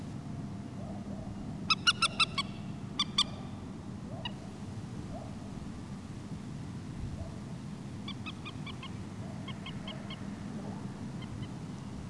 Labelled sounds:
Common Moorhen (Gallinula chloropus)
- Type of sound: nocturnal flight call
- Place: Marki, powiat wołomiński, mazowieckie, Poland
- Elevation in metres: 80
- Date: 2022-04-03 02:30